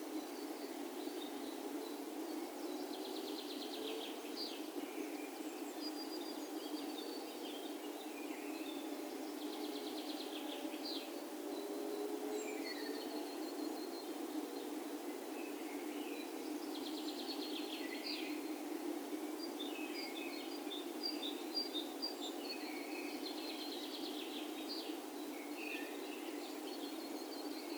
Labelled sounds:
European Robin (Erithacus rubecula)
- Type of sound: song